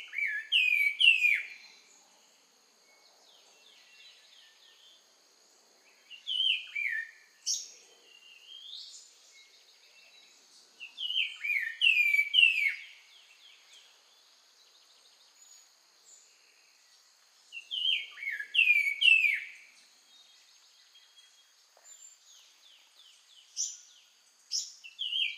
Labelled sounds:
Nava's Wren (Hylorchilus navai)